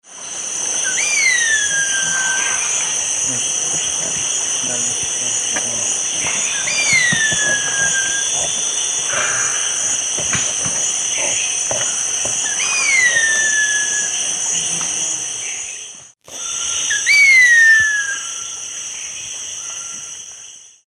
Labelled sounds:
Cinnamon Attila (Attila cinnamomeus)
- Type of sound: call
- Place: Orellana: Laguna Añangu ('Napo Wildlife Center'), s-bank Río Napo, Ecuador
- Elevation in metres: 230
- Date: 1996-01-27 18:00